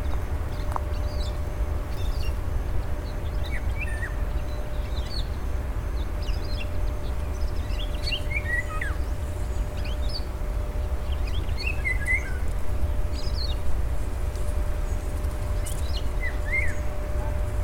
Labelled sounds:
Eurasian Golden Oriole (Oriolus oriolus)
- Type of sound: song